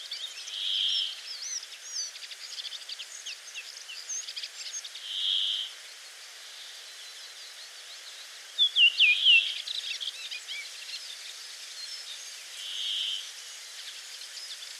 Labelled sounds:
Redwing (Turdus iliacus)
- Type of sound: song
- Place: Dividal, Målselv, Troms, Norway
- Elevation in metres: 420
- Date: 2014-06-20 06:00
- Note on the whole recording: Anjavass